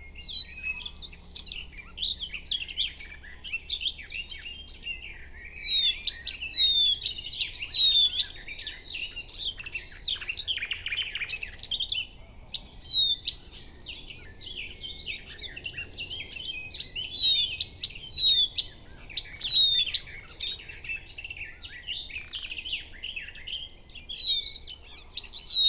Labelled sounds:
Blyth's Reed Warbler (Acrocephalus dumetorum)
- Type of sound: song